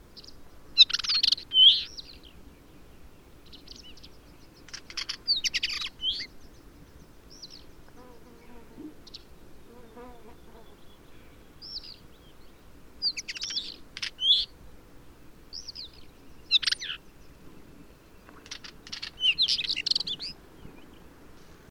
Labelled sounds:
Northern Wheatear (Oenanthe oenanthe)
- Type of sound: song